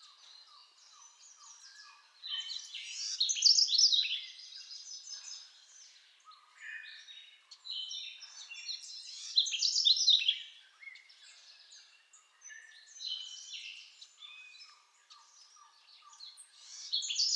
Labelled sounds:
House Wren (Troglodytes aedon)
- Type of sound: song